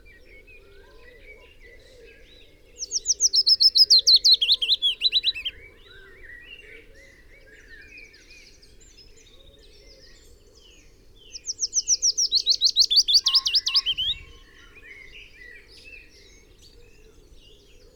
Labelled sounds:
Willow Warbler (Phylloscopus trochilus)
- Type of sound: song